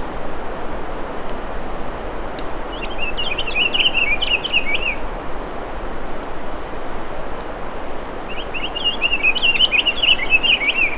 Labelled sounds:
Pine Grosbeak (Pinicola enucleator)
- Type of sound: song